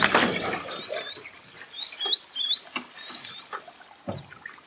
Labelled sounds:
Spotted Sandpiper (Actitis macularius)
- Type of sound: flight call, song
- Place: Santa Rita do Novo Destino, Goiás, Chácara Jayrson, Brazil
- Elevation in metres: 500
- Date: 2018-12-28 17:43